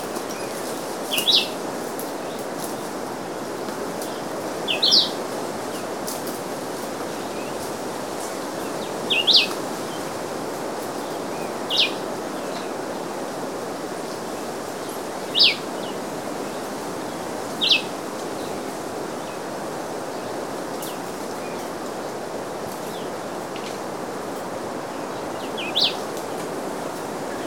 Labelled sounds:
Noronha Vireo (Vireo gracilirostris)
- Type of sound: song
- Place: Fernando de Noronha, Pernambuco, Brazil
- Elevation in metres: 50
- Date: 2018-08-07 10:00
- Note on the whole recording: In 6-m tall quite dense woodland with reasonably lush understorey, despite being on limestone